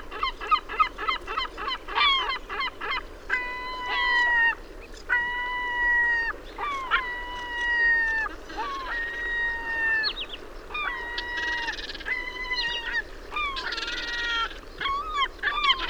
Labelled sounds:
European Herring Gull (Larus argentatus)